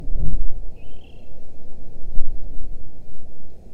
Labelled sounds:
Water Rail (Rallus aquaticus)
- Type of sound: nocturnal flight call
- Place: Culemborg, Culemborg, Gelderland, Netherlands
- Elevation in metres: 0
- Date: 2020-03-22 00:30